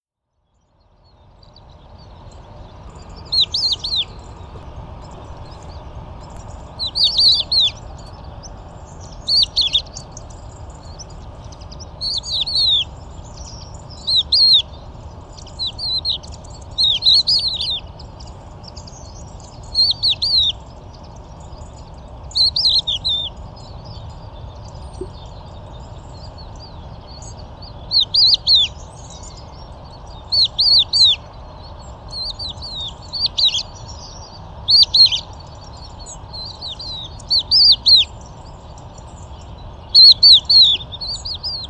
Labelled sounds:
Crested Lark (Galerida cristata)
- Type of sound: call
- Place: Cassano all'Ionio, Province of Cosenza, Calabria, Italy
- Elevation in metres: 0
- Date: 2021-11-05 09:55